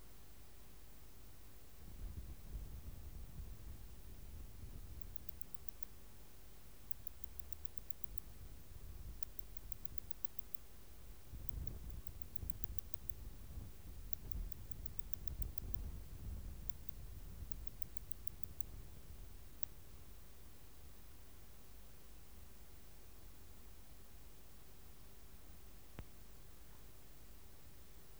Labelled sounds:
Eastern Saw-tailed Bush cricket (Barbitistes constrictus)
- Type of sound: calling song
- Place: Bayern, Burggaillenreuth, Fränk. Schweiz, Germany
- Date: 1984-09-20